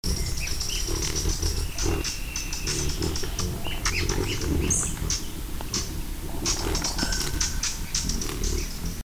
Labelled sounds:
White-throated Hummingbird (Leucochloris albicollis)
- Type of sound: flight call
- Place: Intervales State Park. Carmo road, Brazil
- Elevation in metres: 900
- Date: 2002-08-11 07:36
- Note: montane forest with much bamboo - natural sounds of two Thalurania glaucopis and one Leucochloris albicollis in purple flowers beside road - the louder sounds are by Leucochloris albicollis